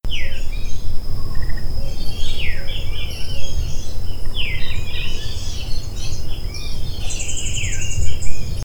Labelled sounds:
Veery (Catharus fuscescens)
- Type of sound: call
- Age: adult
- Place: Setor Samambaia, mata seca, perto da UFG-Agronomia, Goiânia-Goiás, Brazil
- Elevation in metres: 750
- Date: 2021-01-21 7:52